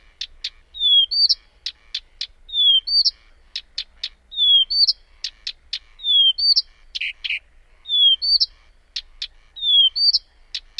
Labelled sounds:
Blyth's Reed Warbler (Acrocephalus dumetorum)
- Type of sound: song